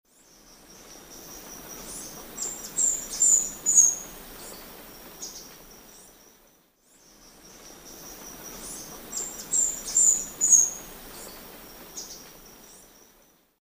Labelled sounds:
Brown Inca (Coeligena wilsoni)
- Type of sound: flight call
- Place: Esmeraldas: San Vicente Alto, Cordillera de Lachas, Cotacachi-Cayapas Ecological Reserve, Ecuador
- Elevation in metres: 1750